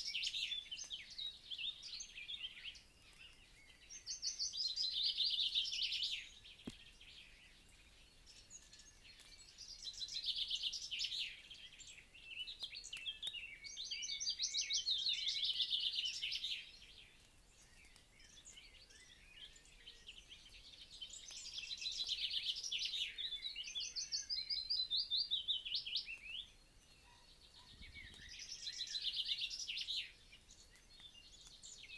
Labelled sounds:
Common Chaffinch (Fringilla coelebs)
- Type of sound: song